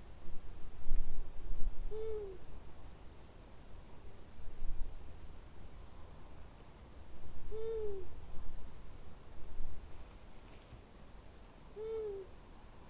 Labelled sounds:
Long-eared Owl (Asio otus)
- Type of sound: song